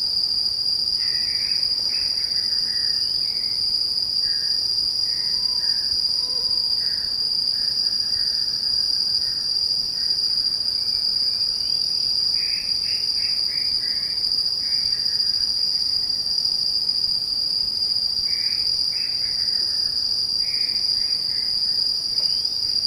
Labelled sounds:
Tataupa Tinamou (Crypturellus tataupa)